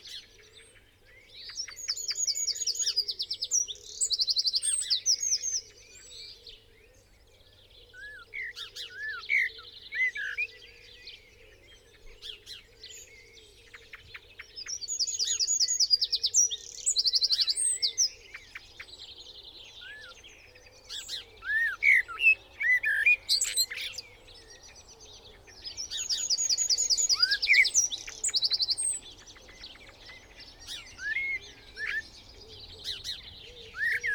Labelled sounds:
Common Blackbird (Turdus merula)